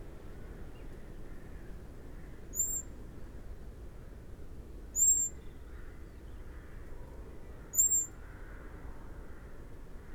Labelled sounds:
Common Blackbird (Turdus merula)
- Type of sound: call